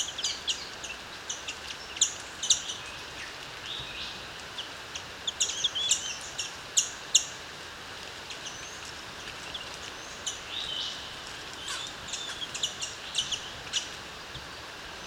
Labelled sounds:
Strong-billed Honeyeater (Melithreptus validirostris)
- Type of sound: song